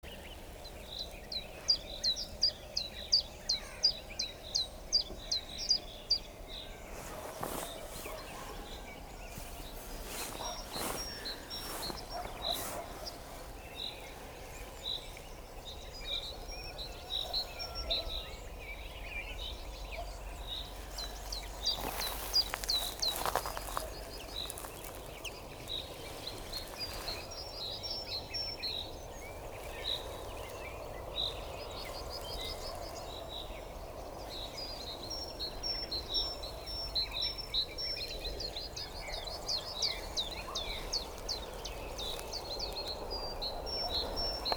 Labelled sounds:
Common Chiffchaff (Phylloscopus collybita)
- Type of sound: song
- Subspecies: abietinus
- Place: Sharlyksky District, Orenburgskaya oblast, Russian Federation
- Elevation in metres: 170
- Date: 2014-04-27 05:00